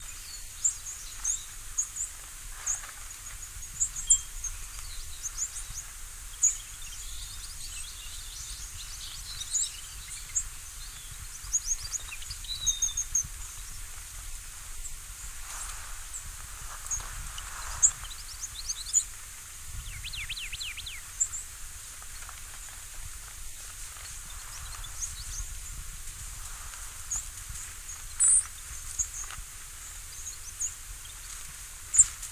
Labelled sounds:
Chipping Sparrow (Spizella passerina)
- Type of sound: call
- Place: Madera Canyon area, AZ, United States
- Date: 2007-02-16 07:50
- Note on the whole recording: ID certainty 70%. (Archiv. tape 500 side A track 174 seq. A)